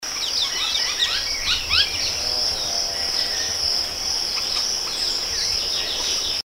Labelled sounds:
Western Greenbul (Arizelocichla tephrolaema)
- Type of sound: call
- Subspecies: tephrolaema
- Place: Mount Cameroon, Cameroon
- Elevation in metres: 1100
- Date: 2012-03-27